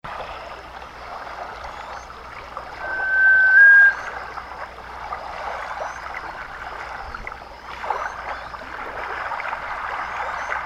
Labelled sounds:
Sunbittern (Eurypyga helias)
- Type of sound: song
- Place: Cristalino Jungle Lodge, Alta Floresta, Mato Grosso, Brazil
- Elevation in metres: 260
- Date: 2018-10-19 10:30
- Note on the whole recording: On river bank, about 100ft away